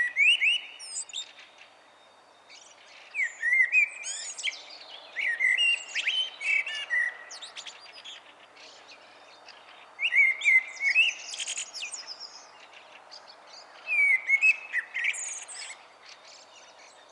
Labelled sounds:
Common Blackbird (Turdus merula)
- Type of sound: song